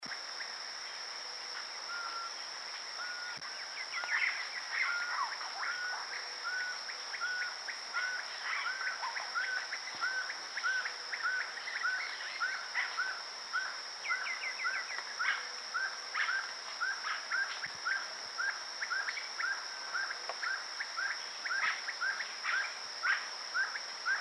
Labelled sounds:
Two-banded Puffbird (Hypnelus bicinctus)
- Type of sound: song
- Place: Finca La Pradera, Parroquia Remolinos, Municipio Puerto Lopez, Meta, Colombia
- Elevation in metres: 400
- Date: 2000-04-19